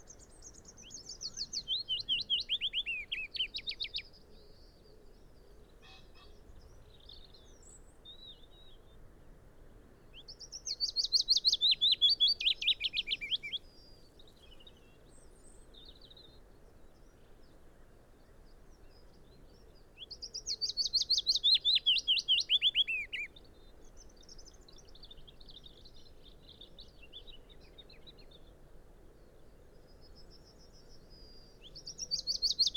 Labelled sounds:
Willow Warbler (Phylloscopus trochilus)
- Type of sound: song